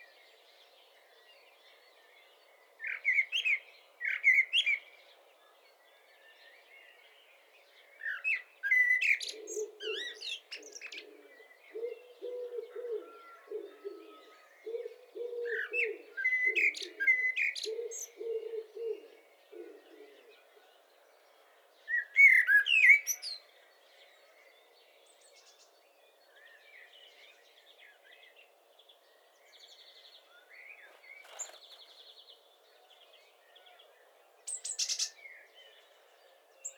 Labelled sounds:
Common Blackbird (Turdus merula)
- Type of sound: song